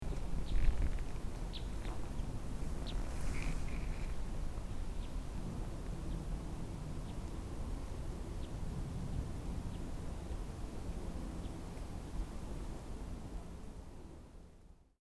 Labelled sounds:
Red Crossbill (Loxia curvirostra)
- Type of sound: flight call
- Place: Naturpark Stromberg-Heuchelberg, Baden-Württemberg, Germany
- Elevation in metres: 320
- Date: 2015-12-06
- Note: Type D. Mixed forest. Noon